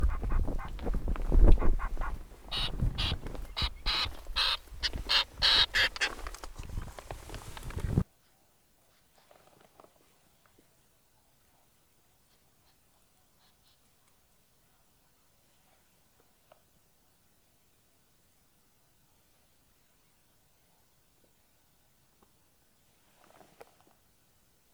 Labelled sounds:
Wilson's Storm Petrel (Oceanites oceanicus)
- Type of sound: song
- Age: adult
- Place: Mayes island, France
- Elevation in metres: 20
- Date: 2021-12-31 00:00